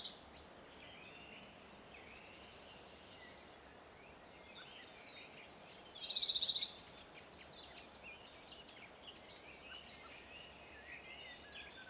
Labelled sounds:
Western Bonelli's Warbler (Phylloscopus bonelli)
- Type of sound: song